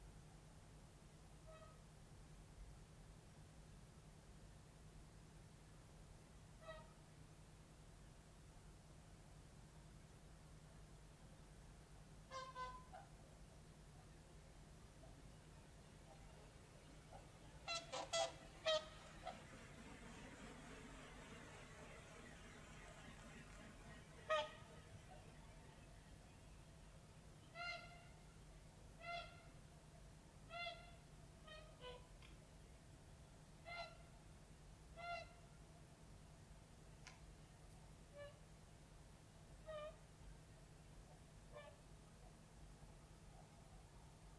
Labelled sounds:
Whooper Swan (Cygnus cygnus)
- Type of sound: nocturnal flight call
- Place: Great Britain (near Ulverston), Cumbria, England, United Kingdom
- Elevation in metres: 20
- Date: 2021-03-31 01:27
- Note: At least one bird flying directly overhead (calls and wingbeats), 5 minutes after first pass by at least two birds. Noise reduction applied